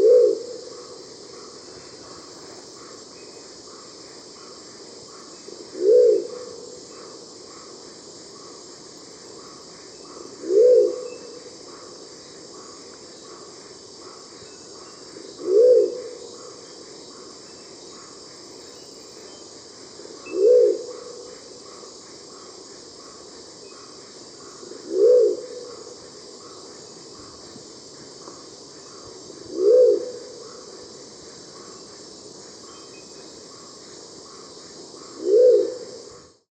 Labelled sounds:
Crested Owl (Lophostrix cristata)
- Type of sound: song